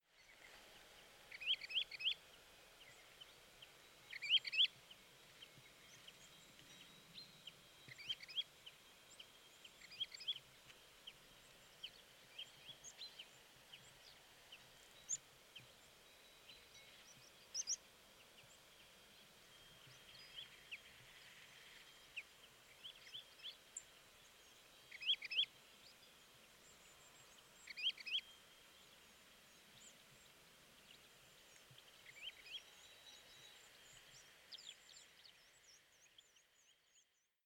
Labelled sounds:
Woodlark (Lullula arborea)
- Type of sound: call, flight call
- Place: Schwabenkreuzpass, Biederbach, Freiburg, Baden-Württemberg, Germany
- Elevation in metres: 650
- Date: 2019-10-13 07:47